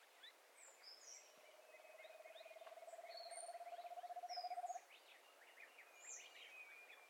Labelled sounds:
Undulated Antpitta (Grallaria squamigera)
- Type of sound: song
- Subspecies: squamigera
- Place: Calacali (near Quito), Metropolitan District of Quito, Pichincha, Ecuador
- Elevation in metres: 3000
- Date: 2016-01-26 07:30